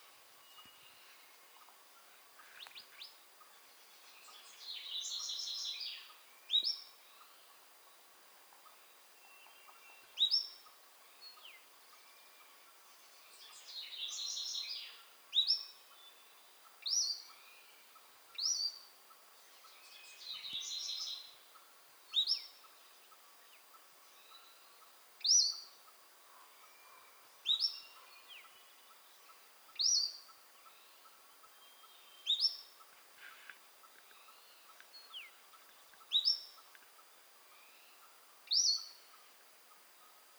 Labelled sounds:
Cordilleran Flycatcher (Empidonax occidentalis)
- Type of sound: song